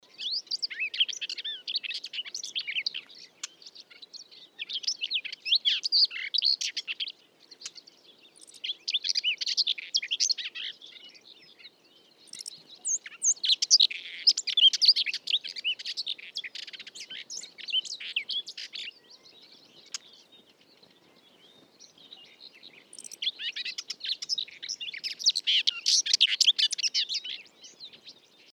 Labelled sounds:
Common Whitethroat (Curruca communis)
- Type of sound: song
- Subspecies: rubicola
- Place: Blagadarnoe, Kazakhstan
- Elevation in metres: 1078
- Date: 2011-05-23 06:09